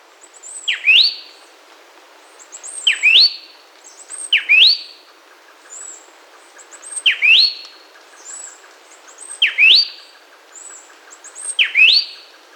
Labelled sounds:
Grey-breasted Wood Wren (Henicorhina leucophrys)
- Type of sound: song
- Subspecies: leucophrys
- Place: Cabañas San Isidro, Cosanga, Quijos, Napo, Ecuador
- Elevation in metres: 2100
- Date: 2002-11-17 00:00